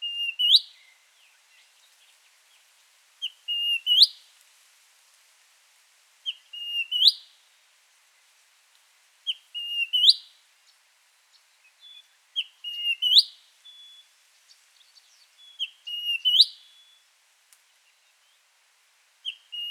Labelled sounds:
Southern Scrub Robin (Drymodes brunneopygia)
- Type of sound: song